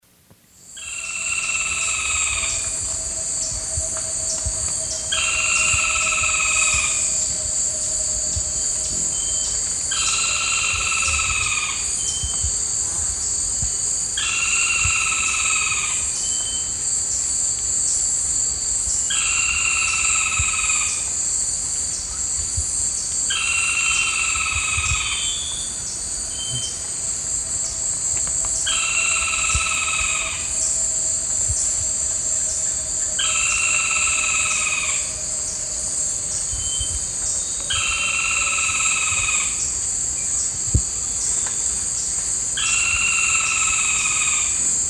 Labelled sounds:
Olive-backed Foliage-gleaner (Automolus infuscatus)
- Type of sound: song
- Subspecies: infuscatus
- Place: Orellana: 'Maxus' road km 37 (27 km SSE Pompeya), Ecuador
- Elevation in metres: 250
- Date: 1994-10-28 17:20